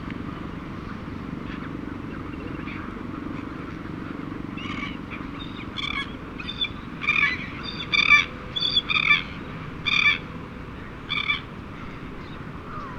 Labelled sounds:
Greater Crested Tern (Thalasseus bergii)
- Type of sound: flight call